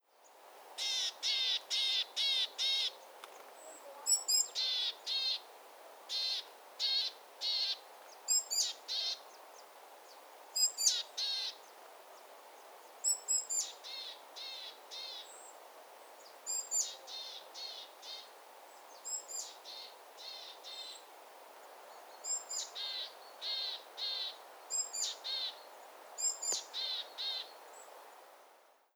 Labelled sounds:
Willow Tit (Poecile montanus)
- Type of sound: call
- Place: Järveküla, Tarvastu Parish, Viljandi County, Estonia
- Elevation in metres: 0
- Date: 2020-12-31 13:30
- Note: Zi-zi-djeeh calls. HPF